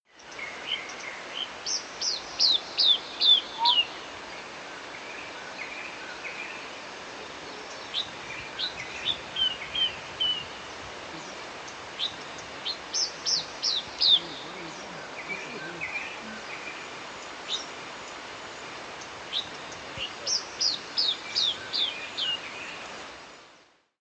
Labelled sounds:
Red-faced Cisticola (Cisticola erythrops)
- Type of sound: song
- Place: Cultivated lands at edge of Rusitu Forest, adjacent to Rusitu River, nr Chipinge, Manica Province, Zimbabwe
- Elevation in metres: 380
- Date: 1993-01-12 10:05
- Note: Bird singing from secondary vegetation growing amidst subsistence cultivation, near strong-flowing river. Original analogue recording converted to digital. Recording modified slightly, using high pass and low pass filtering, as well as slight amplification